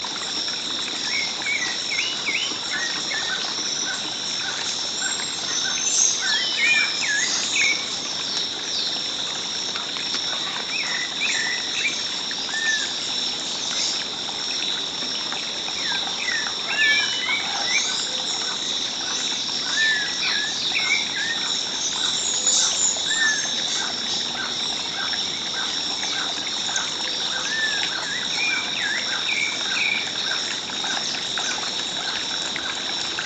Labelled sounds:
Tropical Mockingbird (Mimus gilvus)
- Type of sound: song
- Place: Santa María, Boyacá, Colombia
- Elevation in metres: 800
- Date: 2016-04-23 17:00